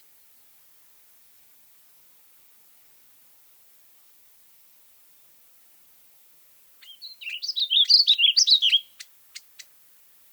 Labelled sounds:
Warbling Vireo (Vireo gilvus)